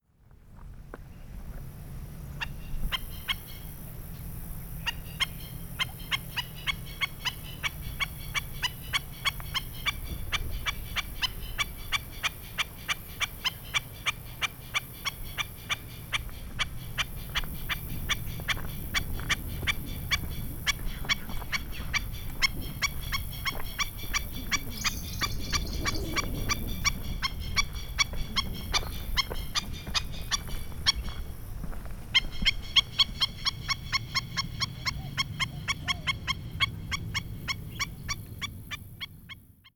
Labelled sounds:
Black-necked Stilt (Himantopus mexicanus)
- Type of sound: call
- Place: Provincia de Puntarenas, Costa Rica
- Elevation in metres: 0
- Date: 2017-11-19 10:30